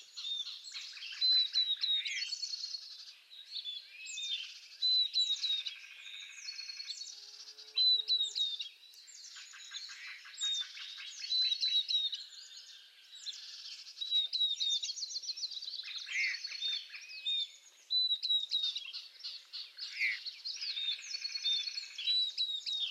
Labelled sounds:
Northern Beardless Tyrannulet (Camptostoma imberbe)
- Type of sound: dawn song